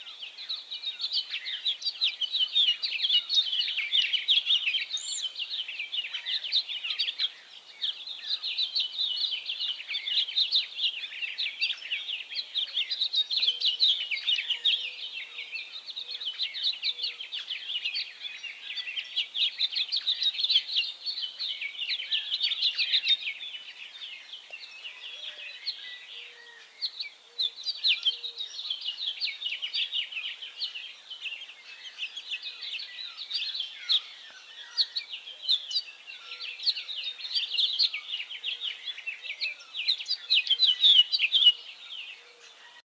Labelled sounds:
House Finch (Haemorhous mexicanus)
- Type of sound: song